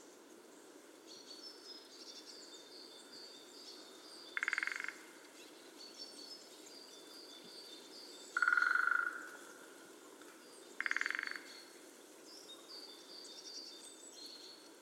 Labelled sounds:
Great Spotted Woodpecker (Dendrocopos major)
- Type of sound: drumming